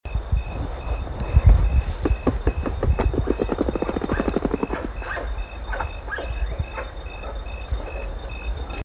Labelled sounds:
Yungas Guan (Penelope bridgesi)
- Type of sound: call, drumming
- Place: Salta: Parque Nacional El Rey, Argentina
- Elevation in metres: 920
- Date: 2019-10-12